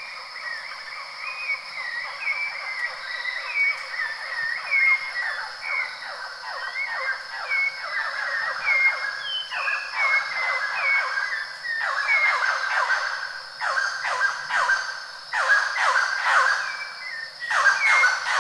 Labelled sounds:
Cocoa Thrush (Turdus fumigatus)
- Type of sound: song